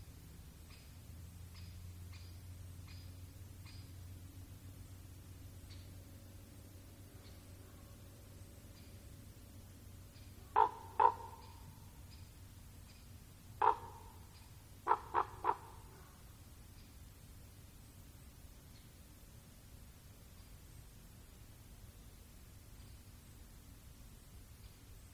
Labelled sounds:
Northern Raven (Corvus corax)
- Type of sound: call